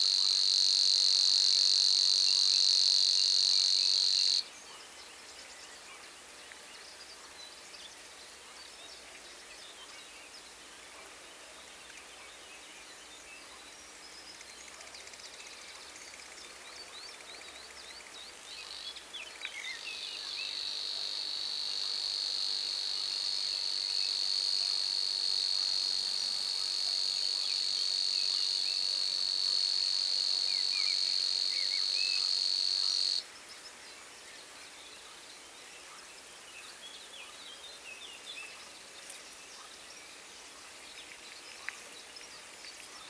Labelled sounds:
Savi's Warbler (Locustella luscinioides)